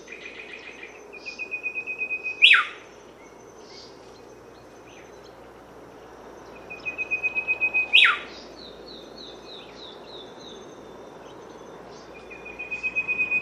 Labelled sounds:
Melanesian Whistler (Pachycephala chlorura)
- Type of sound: song